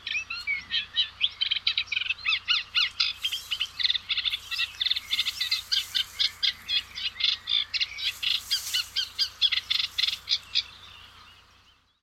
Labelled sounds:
Eurasian Reed Warbler (Acrocephalus scirpaceus)
- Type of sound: song